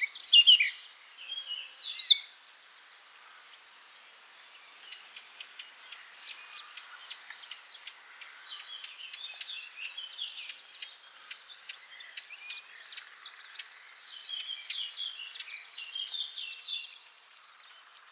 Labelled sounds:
Eurasian Blackcap (Sylvia atricapilla)
- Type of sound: song